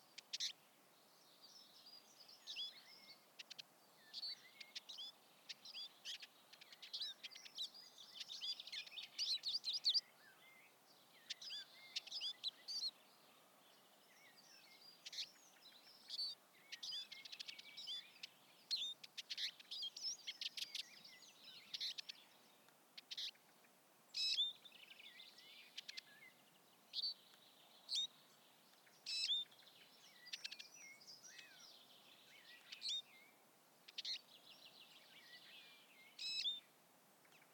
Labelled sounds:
Eurasian Siskin (Spinus spinus)